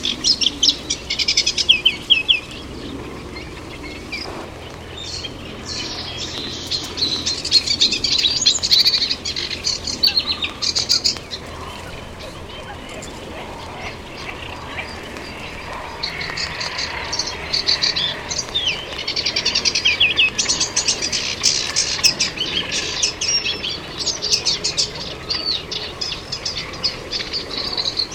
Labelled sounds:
Sedge Warbler (Acrocephalus schoenobaenus)
- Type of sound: song